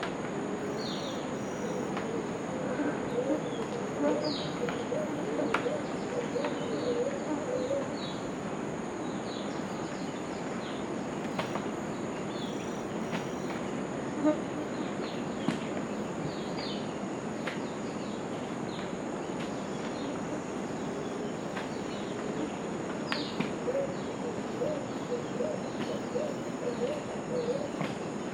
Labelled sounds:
Pacific Emerald Dove (Chalcophaps longirostris)
- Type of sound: call
- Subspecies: sandwichensis
- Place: Forest between Cook's Bay and Port Narvin, Vanuatu
- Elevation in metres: 180
- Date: 2020-12-14 16:17